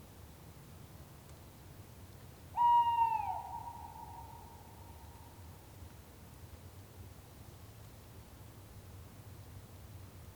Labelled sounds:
Tawny Owl (Strix aluco)